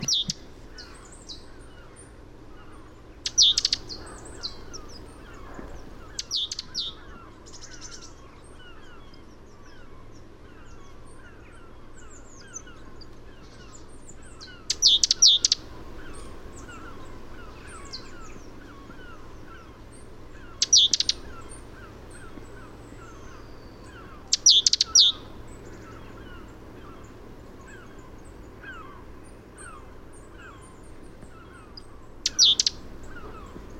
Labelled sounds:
Great Tit (Parus major)
- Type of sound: call
- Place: Elleholm, Karlshamn Municipality, Blekinge County, Sweden
- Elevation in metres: 0
- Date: 2021-02-26 11:10